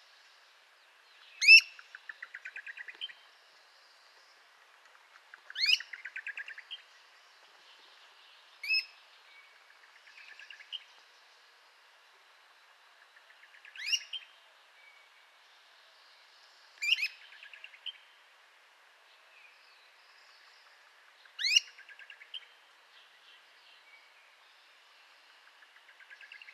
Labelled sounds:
Nutting's Flycatcher (Myiarchus nuttingi)
- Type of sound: dawn song